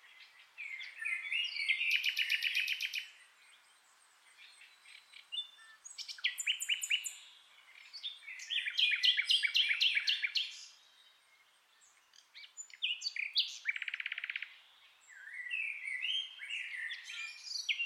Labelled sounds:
Common Nightingale (Luscinia megarhynchos)
- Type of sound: song